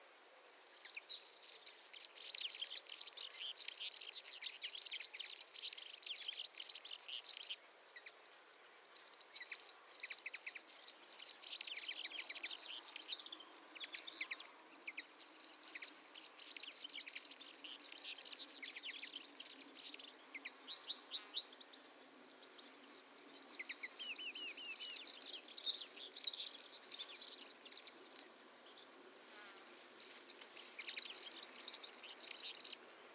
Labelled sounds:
European Serin (Serinus serinus)
- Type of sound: song
- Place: Île de Ré, France
- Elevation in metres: 0
- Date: 2019-05-12 08:00